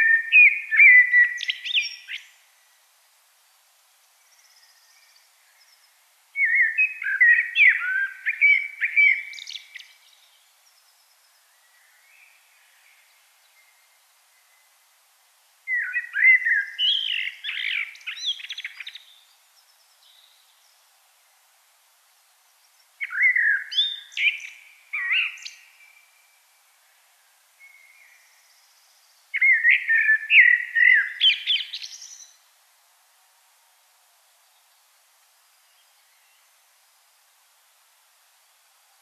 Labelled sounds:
Common Blackbird (Turdus merula)
- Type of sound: song